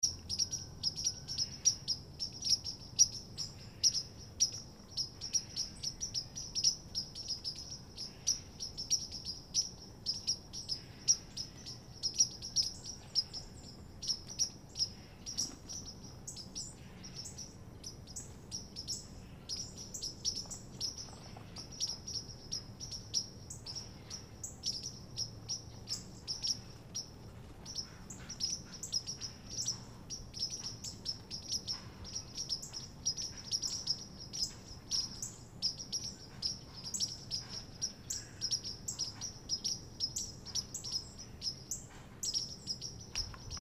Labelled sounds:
White-throated Sparrow (Zonotrichia albicollis)
- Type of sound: alarm call
- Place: Wheeler National WR, Limestone County, Alabama, United States
- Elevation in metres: 170
- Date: 2017-12-18 17:00
- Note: Flock of White-throated Sparrows going to roost in thicket, giving alarm calls